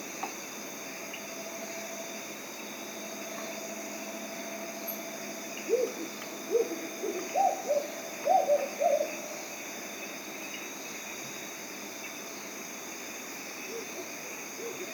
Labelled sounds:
African Wood Owl (Strix woodfordii)